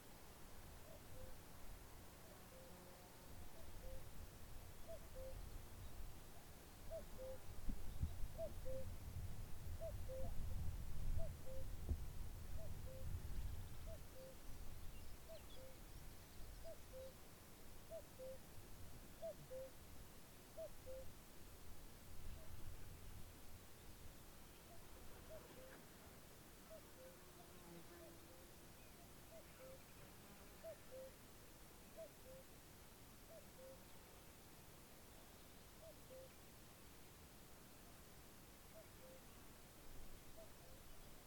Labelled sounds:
Common Cuckoo (Cuculus canorus)
- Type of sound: song
- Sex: male
- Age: adult
- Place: Arrondissement de Grenoble (near Corrençon-en-Vercors), Isere, Auvergne-Rhône-Alpes, France
- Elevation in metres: 1700
- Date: 2023-06-15 06:52